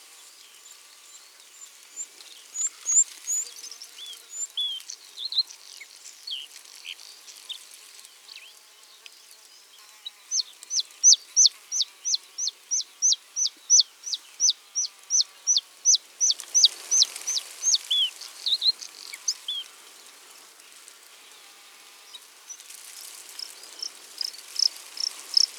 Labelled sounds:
Bluethroat (Luscinia svecica)
- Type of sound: song
- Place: Les Fosses, Deux-Sèvres, Nouvelle-Aquitaine, France
- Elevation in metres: 60
- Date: 2019-05-05 09:00